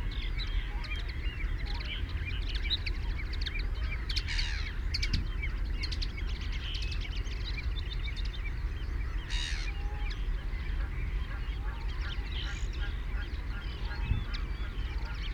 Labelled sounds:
Common Linnet (Linaria cannabina)